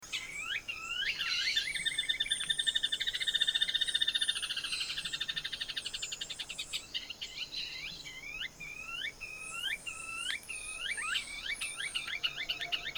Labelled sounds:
Northern Barred Woodcreeper (Dendrocolaptes sanctithomae)
- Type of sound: call
- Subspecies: sanctithomae
- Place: La Selva, Sarapiqui, Heredia, Costa Rica
- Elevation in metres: 400
- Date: 2011-02-10 06:30
- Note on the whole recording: natural vocalization; very quiet calls given as one bird of a pair flew to a nesting cavity and interacted with a bird inside the cavity. I'm not sure which individual was giving these vocalizations